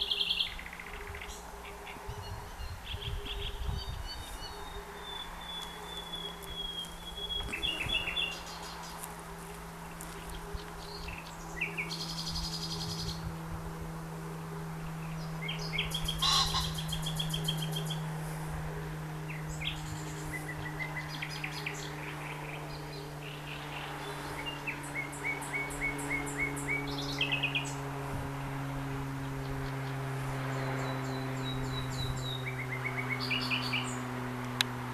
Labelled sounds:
Common Nightingale (Luscinia megarhynchos)
- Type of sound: song